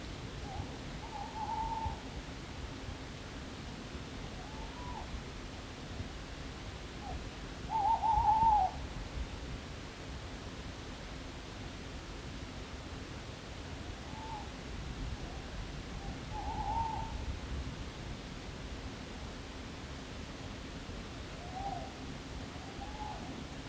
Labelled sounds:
Tawny Owl (Strix aluco)
- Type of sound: call, song
- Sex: male
- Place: Ulvshale Sommerhusområde (Bøndernes Vej - Husmændenes Vej), Møn, Denmark
- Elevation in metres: 2
- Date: 2022-11-26 18:14
- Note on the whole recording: In this recording 2 males are hooting and a (probaly?) female is calling. Background noise an air-to-air heat pump. Original file edited by slightly increasing the volume. Thanks to Louis A. Hansen for help editing